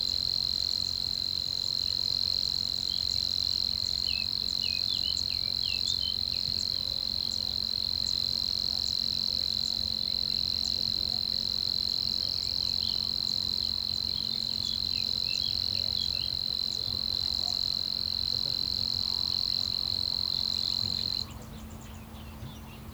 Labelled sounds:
Savi's Warbler (Locustella luscinioides)
- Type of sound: song